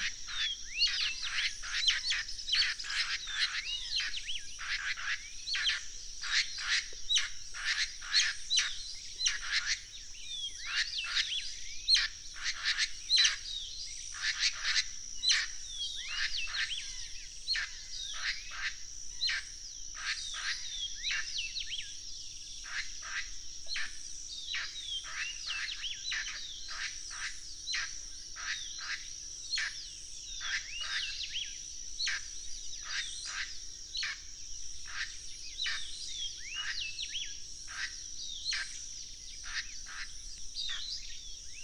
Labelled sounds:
Red-lored Amazon (Amazona autumnalis)
- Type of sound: call